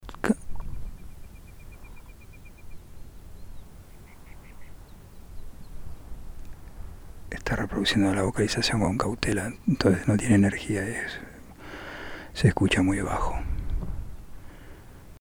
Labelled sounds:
Darwin's Nothura (Nothura darwinii)
- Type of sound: Song
- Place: Estancia La Malvina, Santa Rosa, Capital, La Pampa, Argentina
- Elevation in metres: 130
- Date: 2011-11-12 14:30
- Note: RPB. With the Daniela Acevedo collaboration